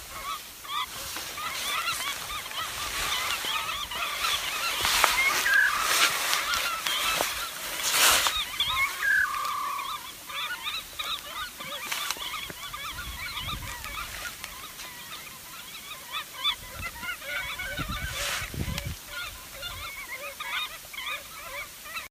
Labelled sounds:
Hooded Grebe (Podiceps gallardoi)
- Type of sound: song